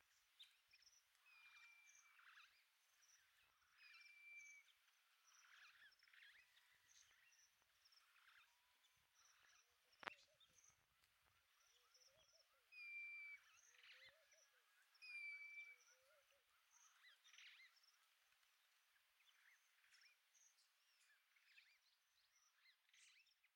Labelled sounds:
African Grey Hornbill (Lophoceros nasutus)
- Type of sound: song